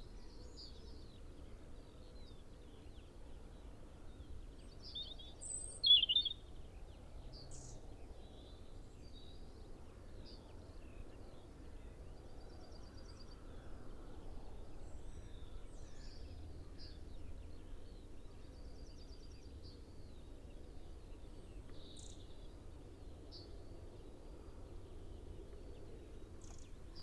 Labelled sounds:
European Robin (Erithacus rubecula)
- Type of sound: song